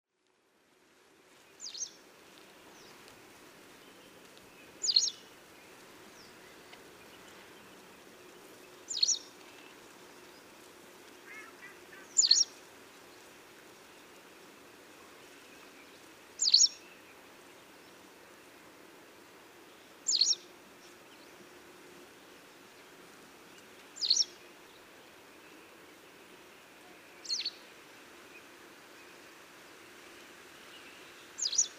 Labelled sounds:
White Wagtail (Motacilla alba)
- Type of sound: call, song
- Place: Pietkowo, Podlaskie Voivodeship, Poland
- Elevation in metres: 130
- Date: 2015-04-07 19:00